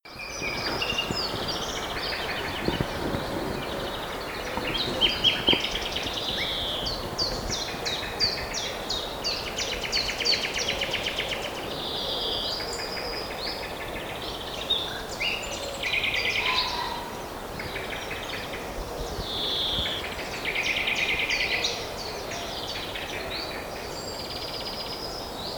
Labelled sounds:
Common Nightingale (Luscinia megarhynchos)
- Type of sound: song
- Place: Gedser, Kroghage, Denmark
- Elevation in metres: 8
- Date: 2017-05-07 07:31
- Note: Volume increase applied, but also a decrease applied. A few too noisy parts cut away